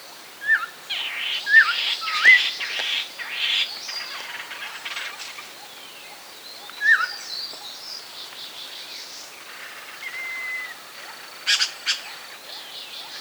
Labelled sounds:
Chestnut-hooded Laughingthrush (Pterorhinus treacheri)
- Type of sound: call, song
- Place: Mount Kinabalu, Jalan Kinabalu, Sabah, Malaysia
- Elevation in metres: 1800
- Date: 1982-11-12 07:40
- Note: In middle storey, at edge of forest along Power Station Road